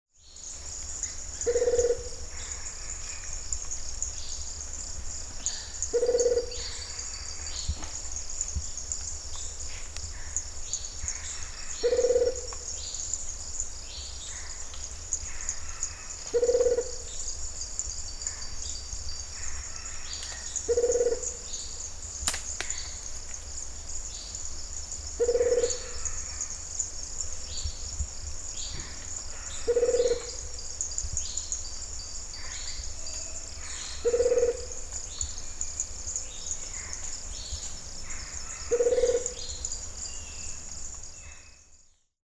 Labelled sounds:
Rufous-capped Motmot (Baryphthengus ruficapillus)
- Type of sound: song
- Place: Paraibuna, São Paulo, Brazil
- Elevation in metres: 800
- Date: 2013-07-29 16:30